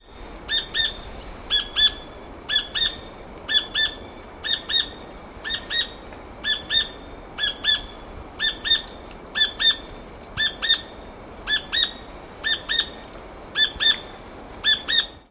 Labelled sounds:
Rufous Spinetail (Synallaxis unirufa)
- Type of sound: song
- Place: Los Frailes, Mérida, Venezuela
- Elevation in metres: 3500
- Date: 2010-01-10 00:00